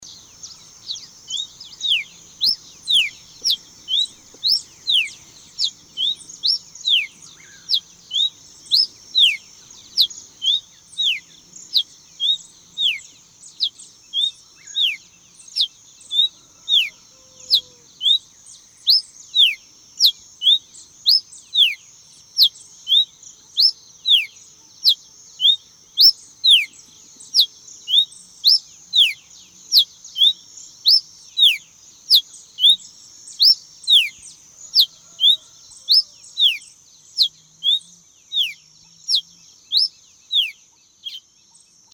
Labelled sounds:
Yellow-billed Cardinal (Paroaria capitata)
- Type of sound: song
- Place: Passo do Lontra, Pantanal de Miranda, MS, Brazil
- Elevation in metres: 90
- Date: 2000-01-15 05:47
- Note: Fazenda Santa Clara. Cerrado converted to pasture. At first light